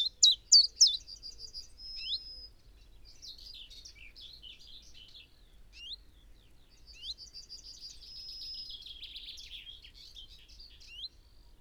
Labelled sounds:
Common Chiffchaff (Phylloscopus collybita)